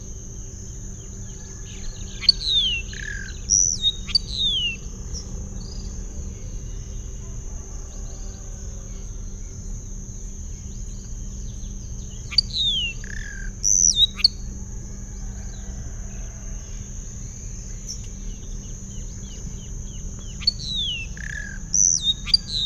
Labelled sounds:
Black Catbird (Melanoptila glabrirostris)
- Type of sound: song
- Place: Chiquilá, Lázaro Cárdenas Municipality, Quintana Roo, Mexico
- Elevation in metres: 0
- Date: 2018-08-04 07:00